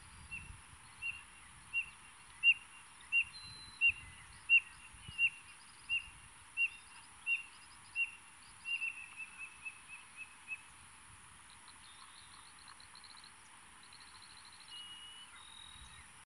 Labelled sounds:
Spotted Nothura (Nothura maculosa)
- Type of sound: call